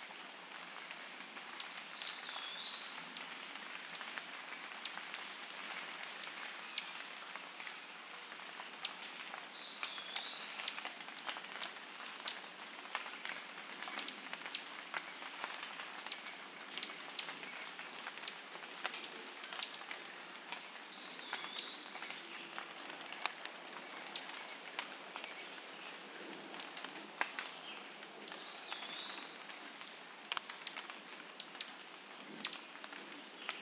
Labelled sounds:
Ovenbird (Seiurus aurocapilla)
- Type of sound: alarm call